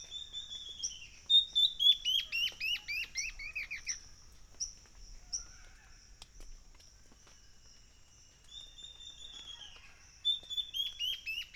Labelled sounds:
Southern Chestnut-tailed Antbird (Sciaphylax hemimelaena)
- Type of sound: song